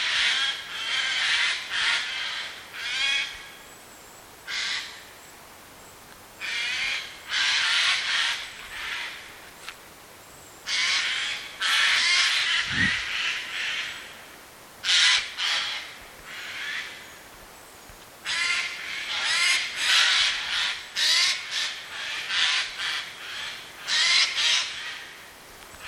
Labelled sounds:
Eurasian Jay (Garrulus glandarius)
- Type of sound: alarm call